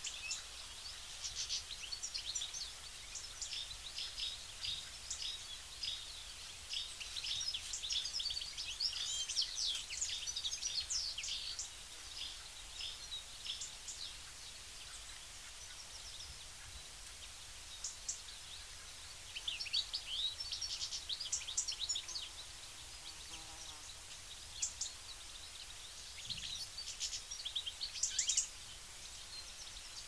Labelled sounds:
European Goldfinch (Carduelis carduelis)
- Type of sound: song